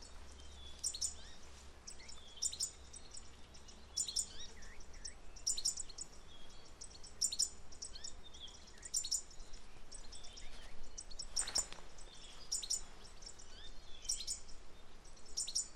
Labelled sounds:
Lesser Violetear (Colibri cyanotus)
- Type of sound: song